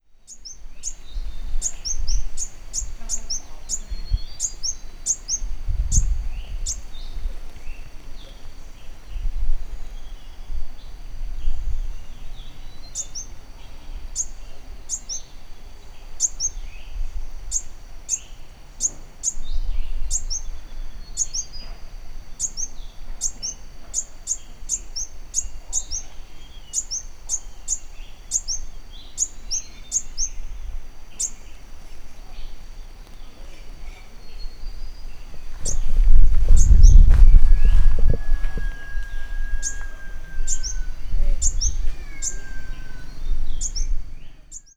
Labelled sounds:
Black-throated Sunbird (Aethopyga saturata)
- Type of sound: call
- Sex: male
- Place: Fraser's Hill, Pahang, Malaysia
- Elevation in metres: 1200
- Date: 2022-12-16 08:00
- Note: Male calling whilst taking nectar from bottle-brush tree